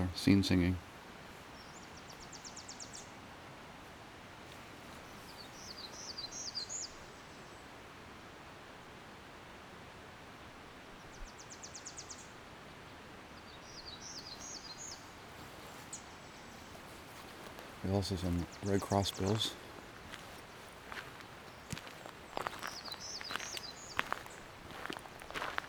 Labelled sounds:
Hermit Warbler (Setophaga occidentalis)
- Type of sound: song